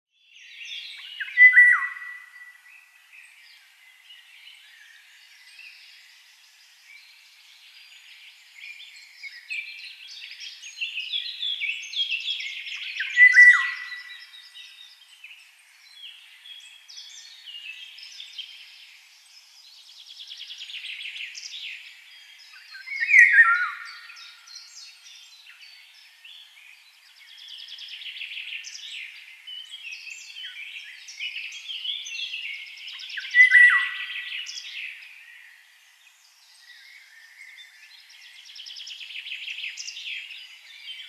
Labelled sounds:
Eurasian Golden Oriole (Oriolus oriolus)
- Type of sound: song
- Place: Madonas novads, Vidzeme, Latvia
- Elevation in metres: 100
- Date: 2017-05-14 08:00